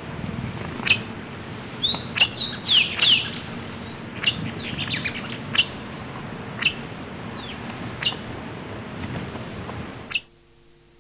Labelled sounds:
Red Tanager (Piranga flava)
- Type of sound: call